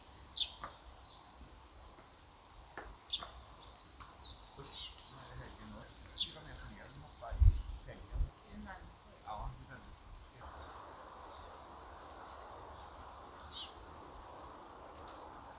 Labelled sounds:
Yellow-browed Warbler (Phylloscopus inornatus)
- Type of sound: call
- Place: Sösdala, Hässleholm Municipality, Skåne län, Sweden
- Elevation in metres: 100
- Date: 2020-10-10 08:30